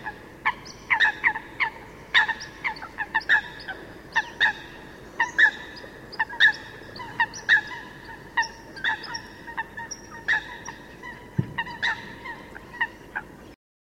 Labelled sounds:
Eurasian Coot (Fulica atra)
- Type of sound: call